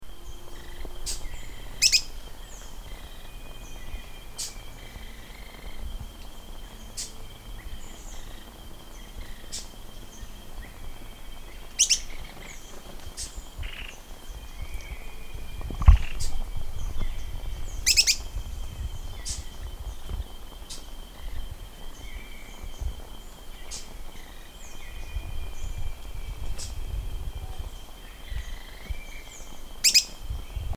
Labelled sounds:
White-throated Spadebill (Platyrinchus mystaceus)
- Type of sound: alarm call, call
- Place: Monte Alegre, Telêmaco Borba, Paraná, Brazil
- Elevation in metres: 850
- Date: 2012-03-30 06:30